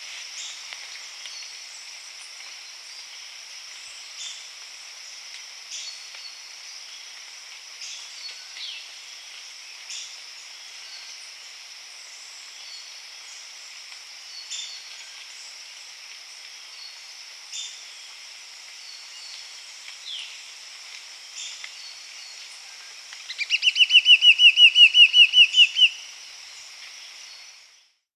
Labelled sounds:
Yellow-cheeked Becard (Pachyramphus xanthogenys)
- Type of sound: song